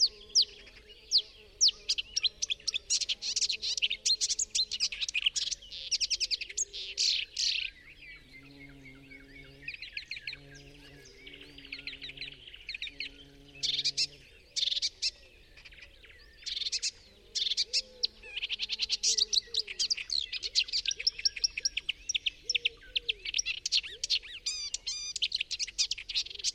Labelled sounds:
Marsh Warbler (Acrocephalus palustris)
- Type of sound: song